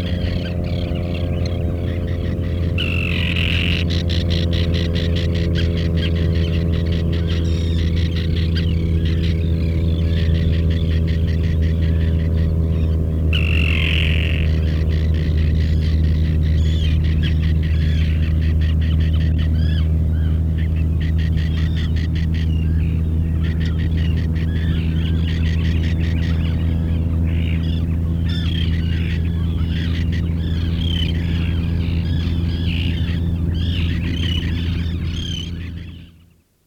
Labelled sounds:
Common Tern (Sterna hirundo)
- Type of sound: call